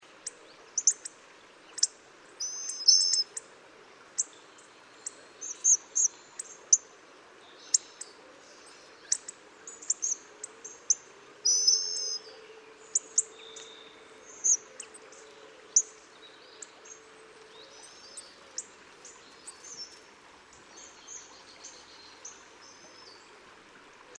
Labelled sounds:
Hawfinch (Coccothraustes coccothraustes)
- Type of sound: song
- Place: Abrera, El Baix Llobregat, Catalunya, Spain
- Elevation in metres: 100
- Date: 2021-03-06 10:00